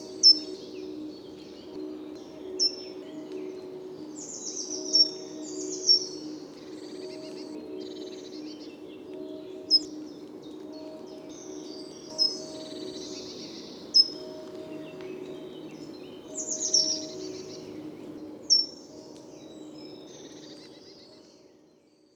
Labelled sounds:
Short-toed Treecreeper (Certhia brachydactyla)
- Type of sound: call
- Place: Marigny-le-Cahouët, Côte-d'Or, Bourgogne-Franche-Comté, France
- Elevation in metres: 320
- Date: 2020-04-23 12:00